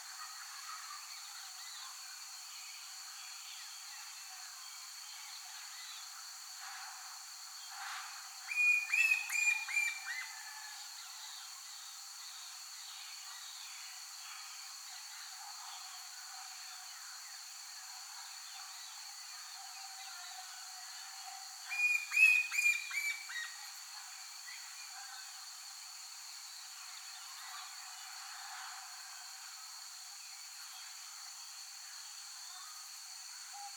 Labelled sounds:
Cream-colored Woodpecker (Celeus flavus)
- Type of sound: call